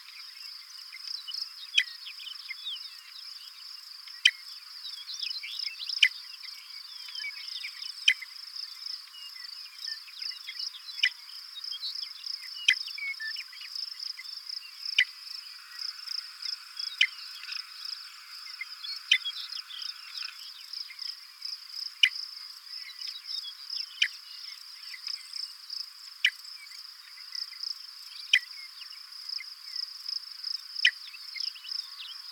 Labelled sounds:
Western Meadowlark (Sturnella neglecta)
- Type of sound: call